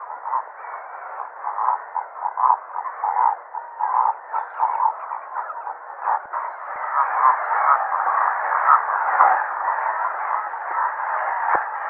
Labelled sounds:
Purple Heron (Ardea purpurea)
- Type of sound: alarm call, flight call
- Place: Vauvert, Gard, Languedoc-Roussillon, France
- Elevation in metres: 0
- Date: 2017-04-07 08:00